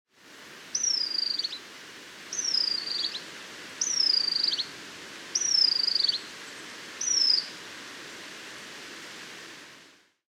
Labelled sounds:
Ochraceous Wren (Troglodytes ochraceus)
- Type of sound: call
- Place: Sendero los Quetzales (Cerro Punta side), Panama
- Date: 2015-03-02 11:00